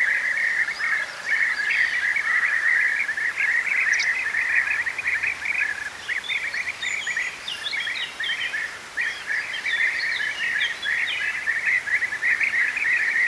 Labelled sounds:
European Bee-eater (Merops apiaster)
- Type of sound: song